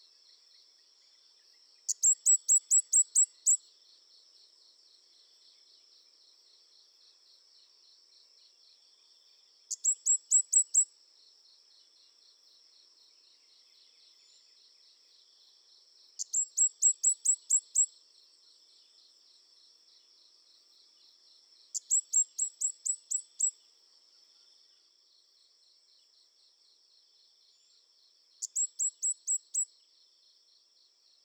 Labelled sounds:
Orange-bellied Flowerpecker (Dicaeum trigonostigma)
- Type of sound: song